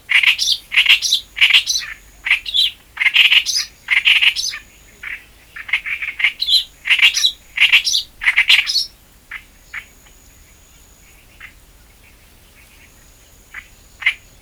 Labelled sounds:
Clamorous Reed Warbler (Acrocephalus stentoreus)
- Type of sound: song